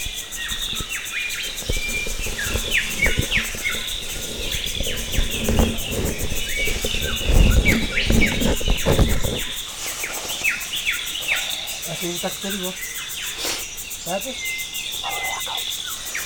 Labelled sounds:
Bougainville Whistler (Pachycephala richardsi)
- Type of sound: song
- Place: Mt. Balbi, Autonomous Region of Bougainville, Papua New Guinea
- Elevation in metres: 2200
- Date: 2014-05-27 05:00
- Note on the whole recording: This was the obvious Pachycephala song. I managed to connect for a positive for it